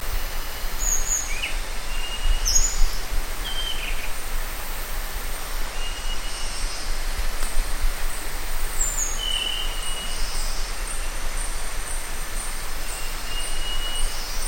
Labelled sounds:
Sunda Blue Flycatcher (Cyornis caerulatus)
- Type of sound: song
- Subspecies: albiventer
- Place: Sumay, Tebo Regency, Jambi, Indonesia
- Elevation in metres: 110
- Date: 2015-06-22 14:33